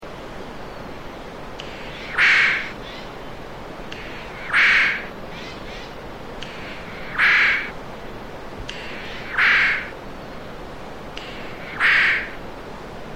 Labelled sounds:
White-collared Jay (Cyanolyca viridicyanus)
- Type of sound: call
- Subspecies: viridicyanus
- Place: Chojña Khota, first lower camp; near Inquisivi, La Paz, Bolivia
- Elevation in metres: 3100
- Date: 1993-11-25 16:30
- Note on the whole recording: Party of about six. Stream noise